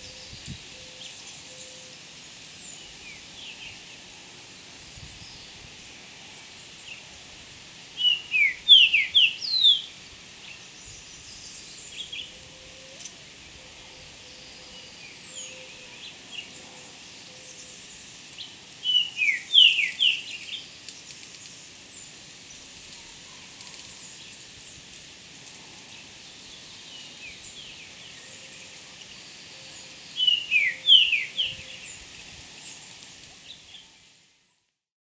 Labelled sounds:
Lesser Antillean Saltator (Saltator albicollis)
- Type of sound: song